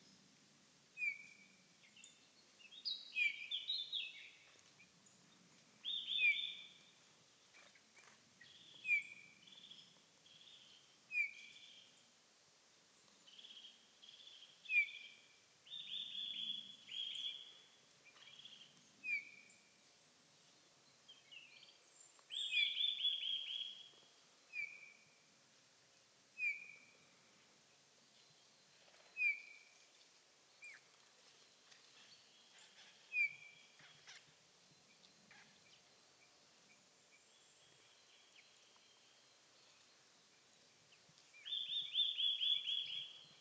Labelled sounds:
Eurasian Bullfinch (Pyrrhula pyrrhula)
- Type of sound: call
- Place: Bellefontaine, Jura, Bourgogne-Franche-Comté, France
- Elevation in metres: 1200
- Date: 2021-03-30 10:00